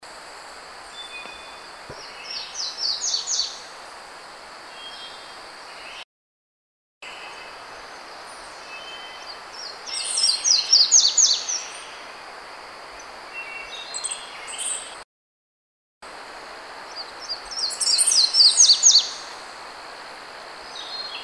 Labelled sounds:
Slate-throated Whitestart (Myioborus miniatus)
- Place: Corinto, San Pedro Sula, Departamento de Cortés, Honduras
- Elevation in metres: 420
- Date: 2021-05-29 06:00